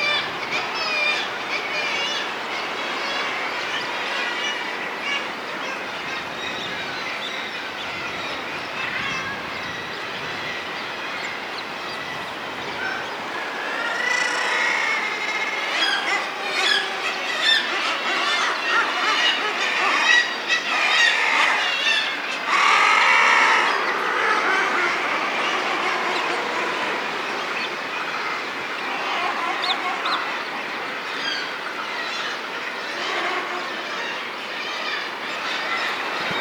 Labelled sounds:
Thick-billed Murre (Uria lomvia)